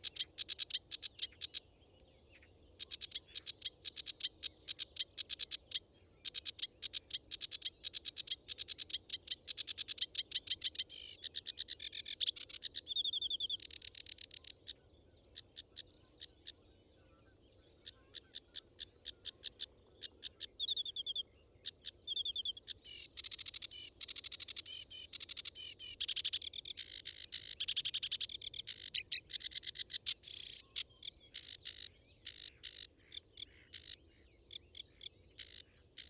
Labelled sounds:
Sedge Warbler (Acrocephalus schoenobaenus)
- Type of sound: song